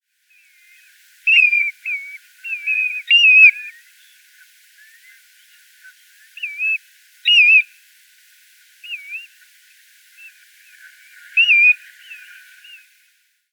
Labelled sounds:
Grey Plover (Pluvialis squatarola)
- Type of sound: call
- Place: Helmsand, Elpersbüttel, Dithmarschen, Germany
- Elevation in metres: 0
- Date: 2013-10-13 18:11
- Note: Sound was trapped at the shore of the wadden sea short after sunset